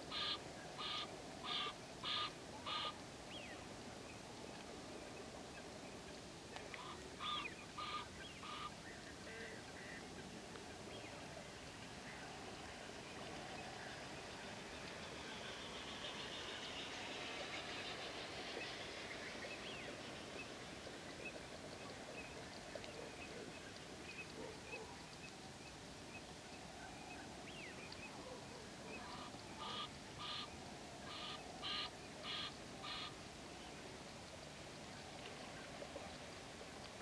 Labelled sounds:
Egyptian Goose (Alopochen aegyptiaca)
- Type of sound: nocturnal flight call